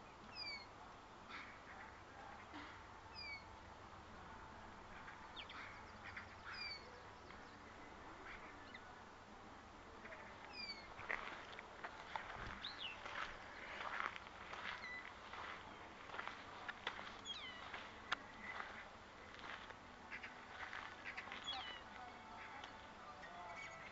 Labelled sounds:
Common Linnet (Linaria cannabina)
- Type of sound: call